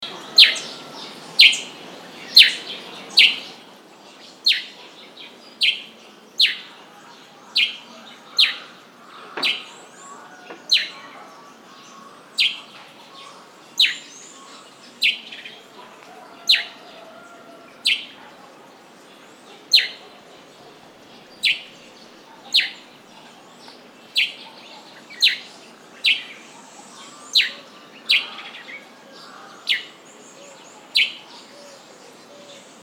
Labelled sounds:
Northern Grey-headed Sparrow (Passer griseus)
- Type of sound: call
- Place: Lilongwe, Central Region, Area 3, Malawi
- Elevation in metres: 1100
- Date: 2015-11-25 05:56